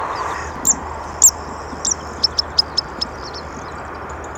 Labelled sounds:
Zitting Cisticola (Cisticola juncidis)
- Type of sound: flight call, song
- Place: Arrondissement de Saintes (near Saintes), Charente-Maritime, Nouvelle-Aquitaine, France
- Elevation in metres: 0
- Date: 2022-04-09 10:30